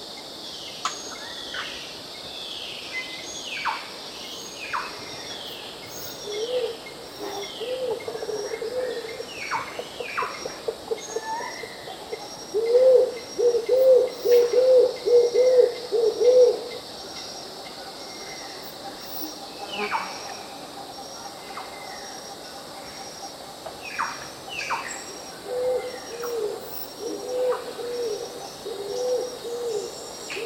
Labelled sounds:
Claret-breasted Fruit Dove (Ptilinopus viridis)
- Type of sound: song